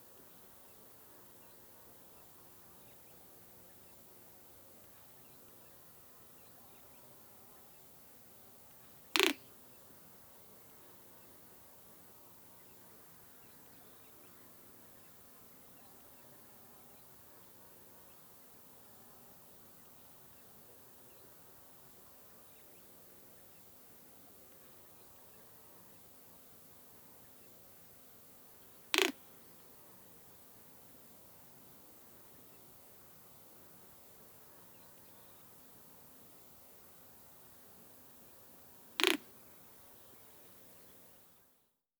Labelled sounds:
Greater Roadrunner (Geococcyx californianus)
- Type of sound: bill rattle